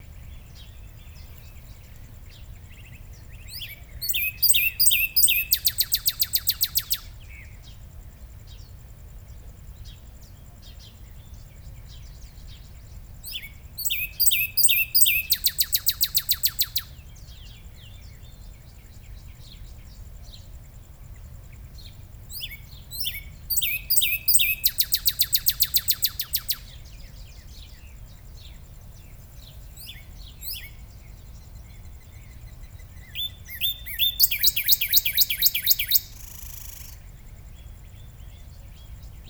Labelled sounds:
Northern Cardinal (Cardinalis cardinalis)
- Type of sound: song
- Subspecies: superbus
- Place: Finisterra, Pima County, Arizona, United States
- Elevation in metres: 950
- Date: 2023-06-28 05:30